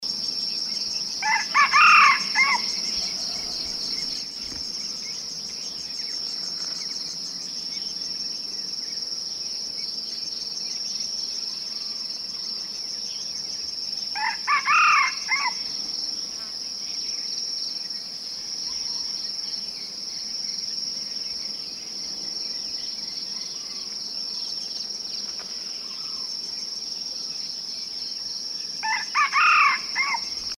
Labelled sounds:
Red Junglefowl (Gallus gallus)
- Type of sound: song
- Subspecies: spadiceus
- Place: Kaziranga National Park, Assam, India
- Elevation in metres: 90
- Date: 2012-11-24 17:00
- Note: Unseen bird in thick cover next to the jeep track on the way out